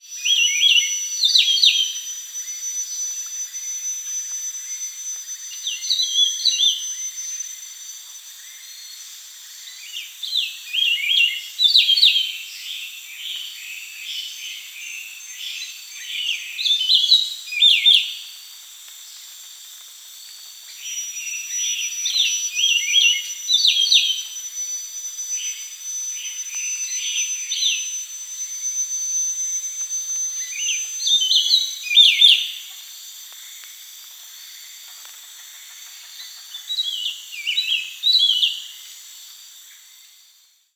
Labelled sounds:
Puff-backed Bulbul (Euptilotus eutilotus)
- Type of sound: song
- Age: adult
- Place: Taman Negara, Pahang, Malaysia
- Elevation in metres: 100
- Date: 2017-09-01 08:00